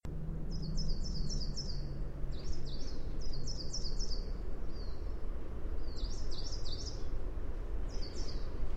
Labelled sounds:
Coal Tit (Periparus ater)
- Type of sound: call
- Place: Tyresta National Park, Sweden
- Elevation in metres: 40
- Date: 2012-10-10
- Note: Pine woods in Tyresta National Park